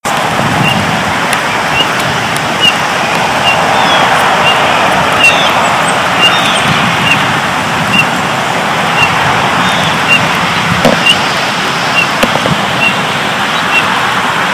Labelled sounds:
Townsend's Solitaire (Myadestes townsendi)
- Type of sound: call
- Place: Marion, Plymouth County, Massachusetts, United States
- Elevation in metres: 10
- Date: 2014-12-06 09:00